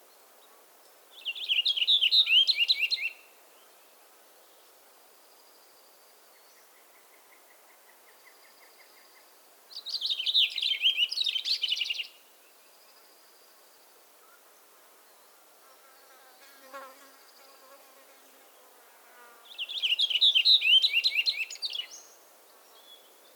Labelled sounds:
Cassin's Finch (Haemorhous cassinii)
- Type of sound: song